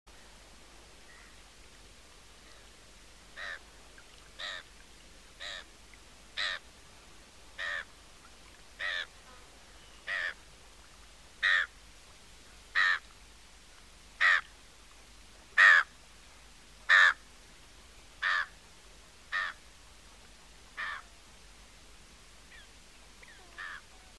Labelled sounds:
Slender-billed Gull (Chroicocephalus genei)
- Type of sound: call
- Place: salinas de bonanza, sanlúcar de barrameda, cádiz, andalucía, Spain
- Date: 2016-08-07